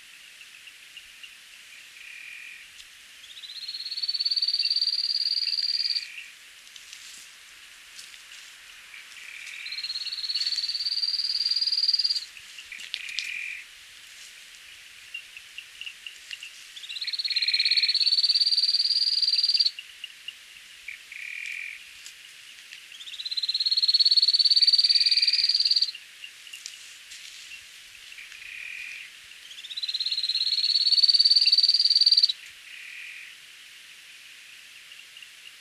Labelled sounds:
Eye-ringed Thistletail (Asthenes palpebralis)